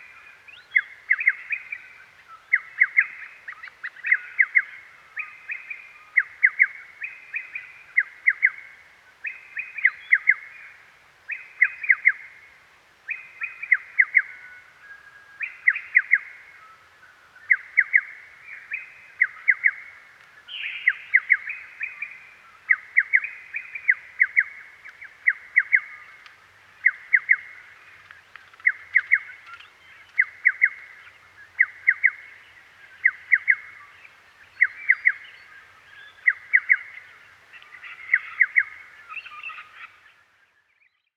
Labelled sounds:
Striated Pardalote (Pardalotus striatus)
- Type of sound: song